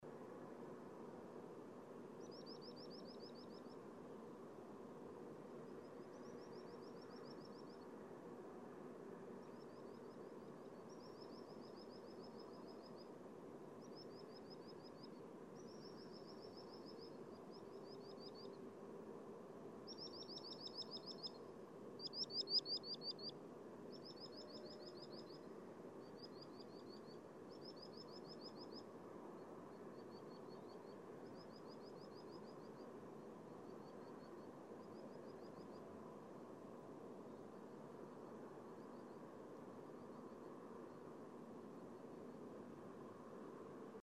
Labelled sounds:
Common Sandpiper (Actitis hypoleucos)
- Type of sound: nocturnal flight call
- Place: Gent, Oost-Vlaanderen, Vlaanderen, Belgium
- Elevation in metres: 10
- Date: 2020-04-26 02:30